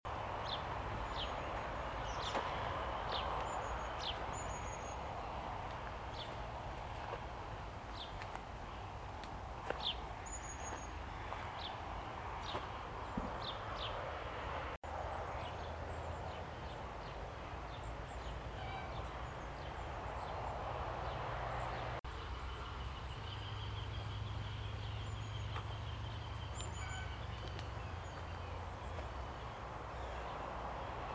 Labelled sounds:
Long-tailed Tit (Aegithalos caudatus)
- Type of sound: song
- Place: L'Horta de València (near Valencia), Valencia, Comunidad Valenciana, Spain
- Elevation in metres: 0
- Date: 2019-08-04 09:00